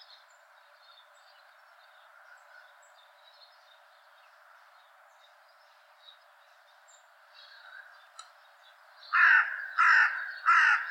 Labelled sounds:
Carrion Crow (Corvus corone)
- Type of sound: call